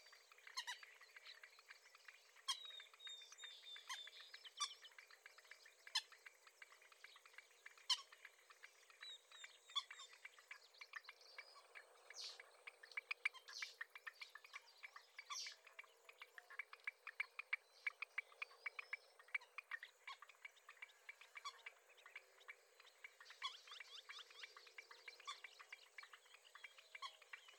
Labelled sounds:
Common Gallinule (Gallinula galeata)
- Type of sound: call